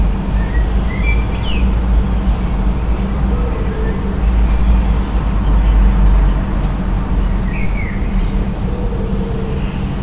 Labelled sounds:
Common Blackbird (Turdus merula)
- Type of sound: song
- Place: Halmstad, Halmstad Municipality, Hallands län, Sweden
- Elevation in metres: 40
- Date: 2020-06-16 07:00
- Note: The first and the last sound typical Blackbird song to my eras but what about those deeper and clearer sounds at 3-4 s and that short one at 7 s? The lower and clearer voice made me think about Oriole but the melody from my limited experience doesnt fit so well with that species?